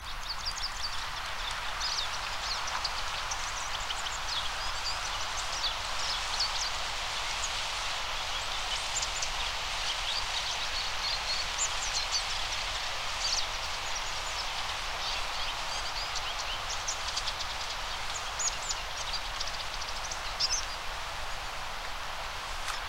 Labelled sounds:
Black-headed Siskin (Spinus notatus)
- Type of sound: song
- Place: Durango Highway, Sinaloa, Mexico
- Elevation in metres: 1200
- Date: 2002-04-03 17:00
- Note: ID certainty 100%. (Archiv. tape 146 side A track 14 seq. A)